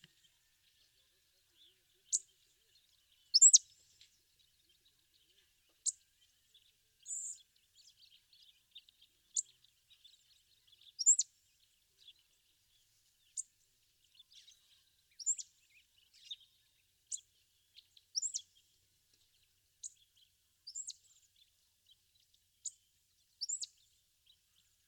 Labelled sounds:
Bridled Sparrow (Peucaea mystacalis)
- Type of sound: call